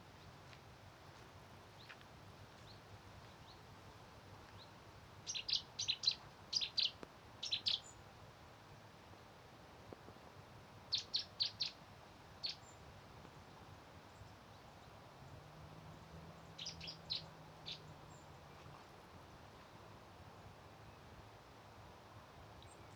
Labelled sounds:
Cetti's Warbler (Cettia cetti)
- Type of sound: song
- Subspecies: orientalis
- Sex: male
- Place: Çatalağıl Köyü, Nilüfer, Bursa, Turkey
- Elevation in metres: 0
- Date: 2015-11-14 12:00
- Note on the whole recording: Recorded using Windows smartphone; edited with Audacity - high- and low-pass filter, amplification, and trimming of silent parts at the end of the track